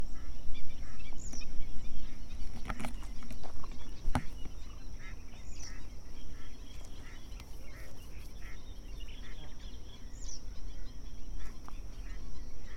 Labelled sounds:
Western Yellow Wagtail (Motacilla flava)
- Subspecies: iberiae
- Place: Pla de Mallorca (near Can Picafort), Illes Balears, Illes Balears, Spain
- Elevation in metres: 0
- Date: 2022-06-04 08:30